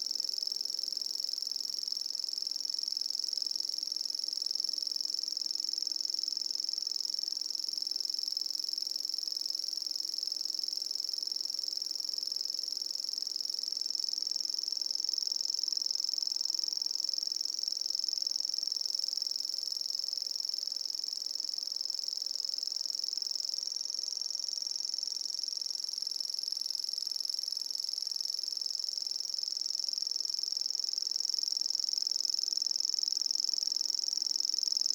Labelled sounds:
Common Grasshopper Warbler (Locustella naevia)
- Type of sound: song